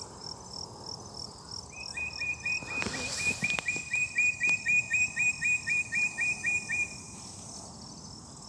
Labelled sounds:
Yellow-throated Miner (Manorina flavigula)
- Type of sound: song
- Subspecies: lutea
- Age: adult
- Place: Hidden Valley, City of Darwin, Northern Territory, Australia
- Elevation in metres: 30
- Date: 2024-03-24 07:35